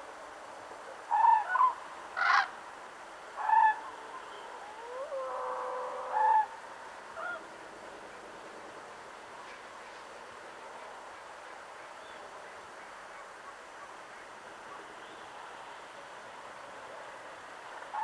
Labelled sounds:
Black-necked Crane (Grus nigricollis)